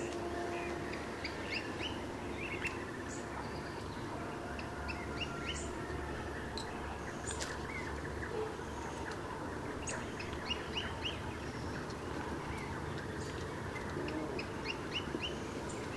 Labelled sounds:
Pearly-vented Tody-Tyrant (Hemitriccus margaritaceiventer)
- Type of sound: song